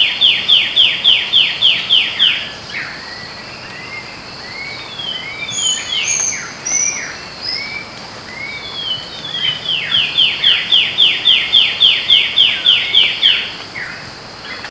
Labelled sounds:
Riverbank Warbler (Myiothlypis rivularis)
- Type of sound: song